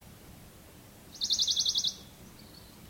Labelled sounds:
Western Bonelli's Warbler (Phylloscopus bonelli)
- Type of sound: song
- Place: Rheden, Rheden, Gelderland, Netherlands
- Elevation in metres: 100
- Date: 2012-06-13 12:45